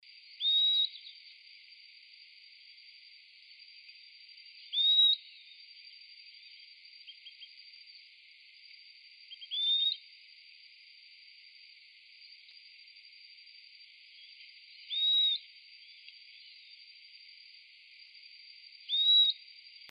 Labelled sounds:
Southern Beardless Tyrannulet (Camptostoma obsoletum)
- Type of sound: call
- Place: Itabirito, Minas Gerais State, Brazil
- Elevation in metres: 910
- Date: 2010-03-09 08:35